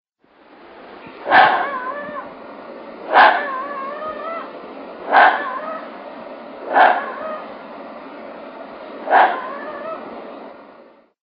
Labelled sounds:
Dusky-legged Guan (Penelope obscura)
- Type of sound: song
- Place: PN Itatiaia, Rio de Janeiro, Brazil
- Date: 2000-07-20